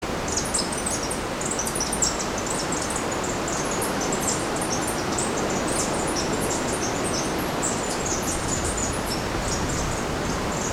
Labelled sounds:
Black-eared Warbler (Basileuterus melanotis)
- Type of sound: song
- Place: Reserva Curi-cancha, Costa Rica
- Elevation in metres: 1400
- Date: 2017-01-15 08:30